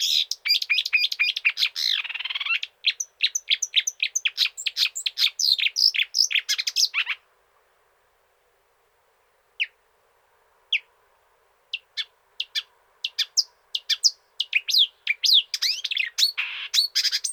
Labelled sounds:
Marsh Warbler (Acrocephalus palustris)
- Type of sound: song